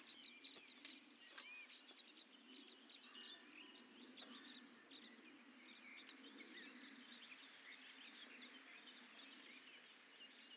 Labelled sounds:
Red Crossbill (Loxia curvirostra)
- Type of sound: flight call
- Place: Le Reposoir, Haute-Savoie, Auvergne-Rhône-Alpes, France
- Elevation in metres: 1800
- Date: 2020-06-12 08:30